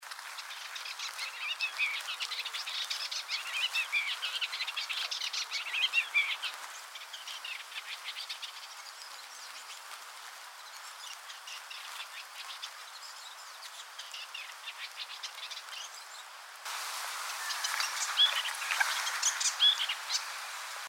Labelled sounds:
Eastern Olivaceous Warbler (Iduna pallida)
- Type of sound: song
- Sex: male
- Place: Episkopi, Paphos, Cyprus
- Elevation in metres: 130
- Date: 2022-04-21 15:30